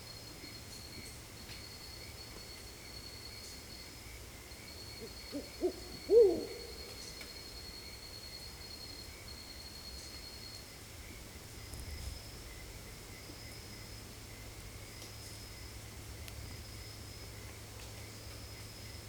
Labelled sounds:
Black-banded Owl (Strix huhula)